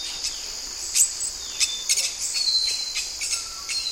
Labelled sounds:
Red-flanked Lorikeet (Hypocharmosyna placentis)
- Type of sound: call, flight call
- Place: Buli Road, East Halmahera, North Maluku, Indonesia
- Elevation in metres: 550
- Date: 2014-09-20 08:30